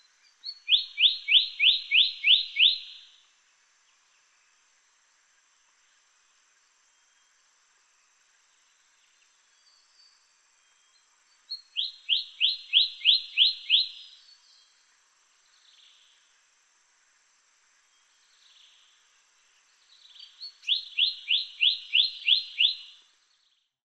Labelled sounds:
Lesser Cuckooshrike (Lalage fimbriata)